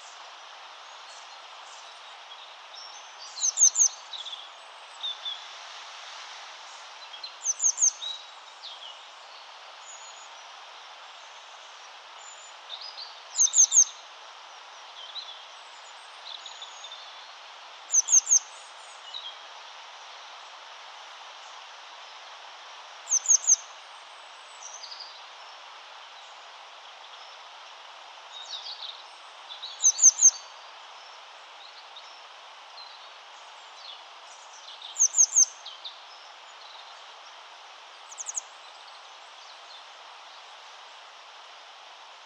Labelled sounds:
Grey Wagtail (Motacilla cinerea)